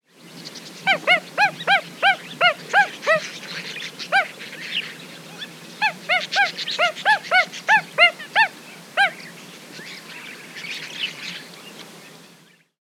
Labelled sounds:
Pied Stilt (Himantopus leucocephalus)
- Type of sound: call
- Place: Peery Lake, Paroo Darling NP, New South Wales, Australia
- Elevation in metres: 80
- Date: 2020-08-28 08:00